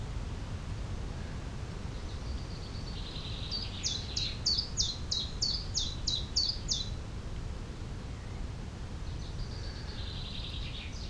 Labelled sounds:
Common Chiffchaff (Phylloscopus collybita)
- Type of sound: song
- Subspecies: collybita
- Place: Ryedale District (near West Lutton), North Yorkshire, England, United Kingdom
- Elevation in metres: 100
- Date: 2021-04-28 07:30